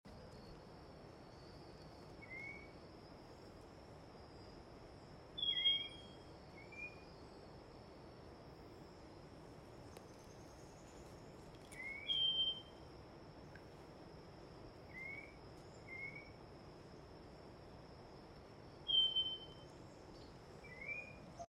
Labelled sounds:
Southern Nightingale-Wren (Microcerculus marginatus)
- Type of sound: song
- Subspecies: squamulatus
- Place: Pueblo Rico, Risaralda, Colombia
- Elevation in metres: 1400
- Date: 2022-12-18 17:00
- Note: Background noise cleaned up using Adobe Audition